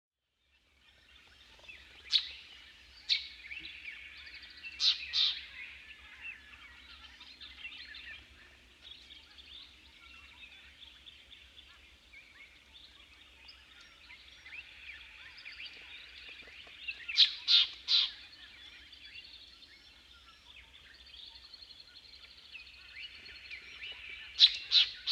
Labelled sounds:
Black-backed Puffback (Dryoscopus cubla)
- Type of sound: call
- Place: Makhado Local Municipality (near Louis Trichardt), Vhembe District Municipality, Limpopo, South Africa
- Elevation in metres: 1100
- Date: 2023-09-03 07:30